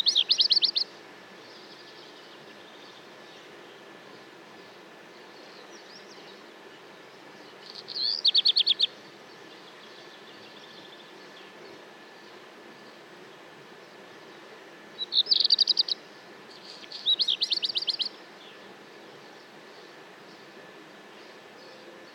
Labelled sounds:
Common Redstart (Phoenicurus phoenicurus)
- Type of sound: song